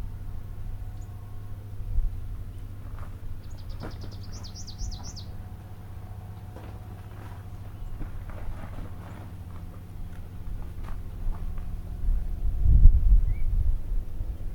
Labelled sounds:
Rufous-capped Warbler (Basileuterus rufifrons)
- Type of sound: song